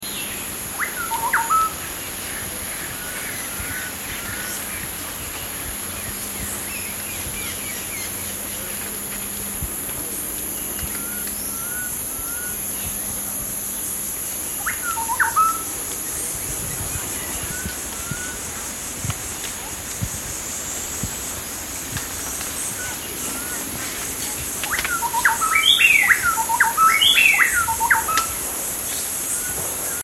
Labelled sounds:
Black-bellied Wren (Pheugopedius fasciatoventris)
- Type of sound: song
- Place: Old Gamboa Road, Panama Province, Panama
- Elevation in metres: 100
- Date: 2007-05-30 9:00